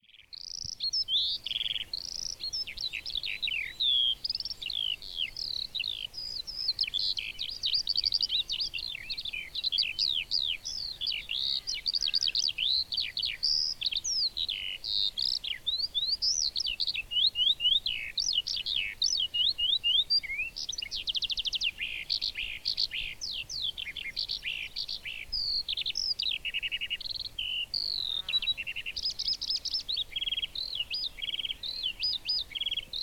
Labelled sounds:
Eurasian Skylark (Alauda arvensis)
- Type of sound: song
- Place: Arrondissement de Châtellerault (near Senillé), Vienne, Nouvelle-Aquitaine, France
- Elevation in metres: 130
- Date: 2021-06-21 10:30